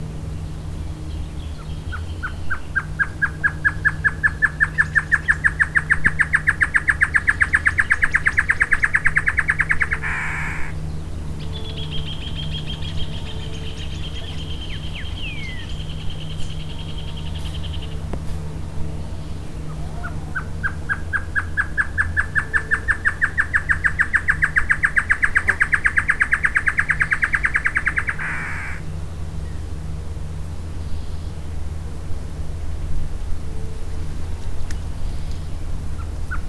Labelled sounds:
Great Antshrike (Taraba major)
- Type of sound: song
- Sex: male
- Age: adult
- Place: Victoria, Entre Ríos, Argentina
- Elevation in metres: 10
- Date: 2023-09-09 10:50
- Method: in the hand
- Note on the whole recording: Macho adulto vocalizando muy activamente cerca del suelo en los bosques ribereños al rio Paraná conformados principalmente por Salix humboltiana y Tessaria integrifolia. Male adult singing near the ground